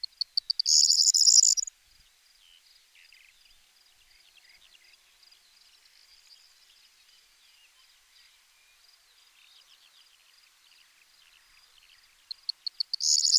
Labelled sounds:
Corn Bunting (Emberiza calandra)
- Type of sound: song